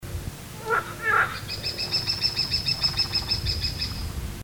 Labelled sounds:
Lesser Spotted Woodpecker (Dryobates minor)
- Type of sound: call, song
- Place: La Grande Bougreliére, Pays de la Loire, France
- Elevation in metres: 100
- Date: 2011-07-29